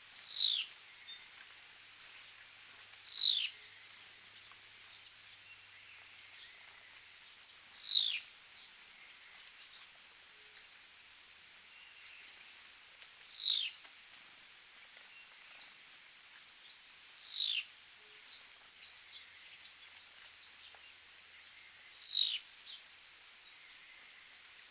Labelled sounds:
Long-tailed Bush Warbler (Locustella caudata)
- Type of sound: call